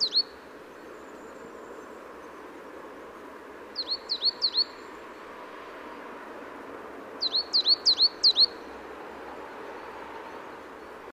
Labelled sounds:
Coal Tit (Periparus ater)
- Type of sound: song